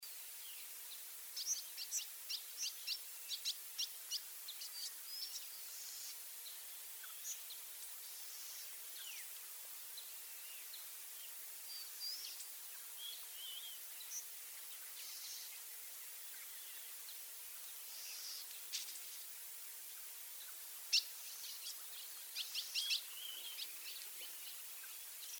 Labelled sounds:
Ultramarine Grosbeak (Cyanoloxia brissonii)
- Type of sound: call
- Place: Estancia Perforacion, Santa Cruz dept., Bolivia
- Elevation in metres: 480
- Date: 2001-09-26 08:00
- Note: Natural vocalizations from unseen birds in open short chaco vegetation